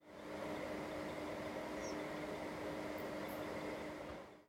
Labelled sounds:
Spotted Flycatcher (Muscicapa striata)
- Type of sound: nocturnal flight call
- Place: Arles, Bouches-du-Rhône, Provence-Alpes-Côte d'Azur, France
- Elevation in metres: 0
- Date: 2020-08-15 01:30